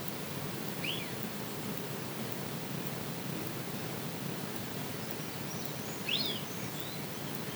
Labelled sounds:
Long-tailed Tyrant (Colonia colonus)
- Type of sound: call
- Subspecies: colonus
- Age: adult
- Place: Estrada Parque, Prados, Minas Gerais, Brazil
- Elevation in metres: 1100
- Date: 2011-11-16 08:25